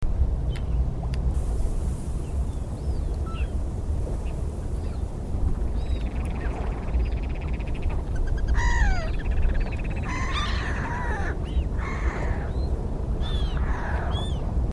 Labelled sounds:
Ruddy Turnstone (Arenaria interpres)
- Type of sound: song
- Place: Praia Norte, Viana do Castelo, Portugal
- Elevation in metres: 0
- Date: 2018-08-11 17:02